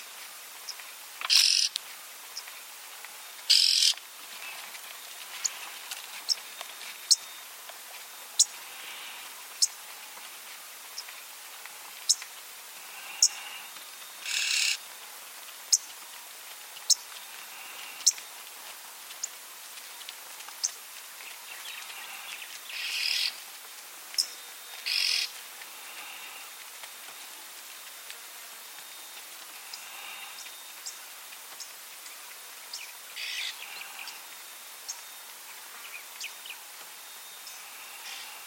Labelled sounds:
Red-billed Oxpecker (Buphagus erythrorynchus)
- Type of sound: call
- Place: Cradock, Stormberg District, Eastern Cape, South Africa
- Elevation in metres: 1100
- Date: 2016-04-16 17:30
- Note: Bird seen riding on the back of a kudu calf while chipping and churring